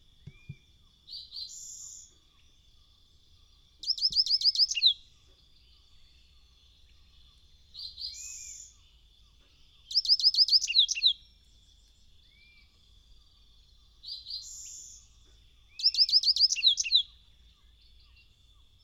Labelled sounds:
Yellow-eyed Junco (Junco phaeonotus)
- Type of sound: song